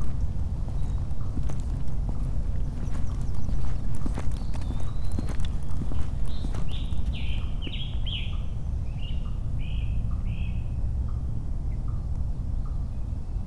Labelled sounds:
Scarlet Tanager (Piranga olivacea)
- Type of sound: song